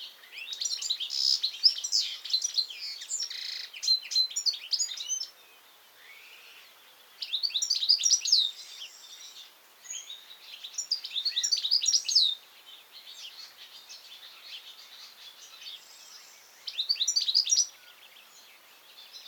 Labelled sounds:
European Goldfinch (Carduelis carduelis)